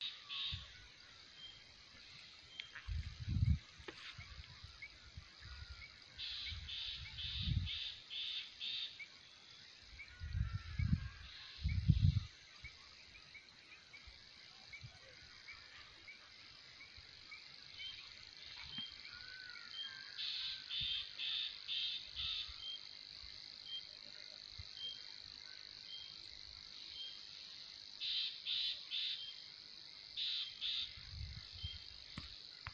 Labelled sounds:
Northern Fiscal (Lanius humeralis)
- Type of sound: call
- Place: Mandegee farm, oloitoktok, Kenya
- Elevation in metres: 1500
- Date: 2020-08-23 18:34
- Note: two birds approaching a single bird on a dry branch then it flew away to a nearby tree then they started responding to each other